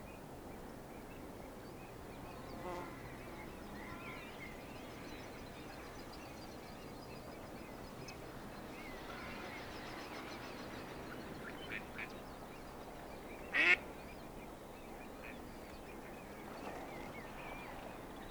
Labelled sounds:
Gadwall (Mareca strepera)
- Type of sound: call